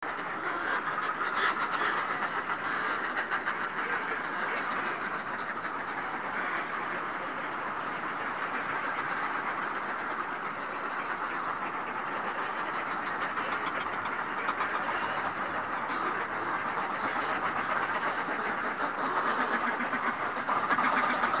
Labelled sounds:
Northern Fulmar (Fulmarus glacialis)
- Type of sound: song
- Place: Northeast, Iceland
- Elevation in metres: 60
- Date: 1996-06-07 23:00
- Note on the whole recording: Parades en colonie